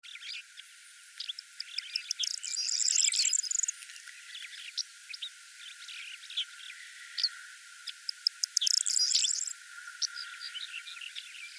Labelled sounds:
Corn Bunting (Emberiza calandra)
- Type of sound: song
- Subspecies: buturlini
- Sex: male
- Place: Kazminwody, Saryagash District, South Kazakhstan, Kazakhstan
- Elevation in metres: 360
- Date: 2014-05-13 07:00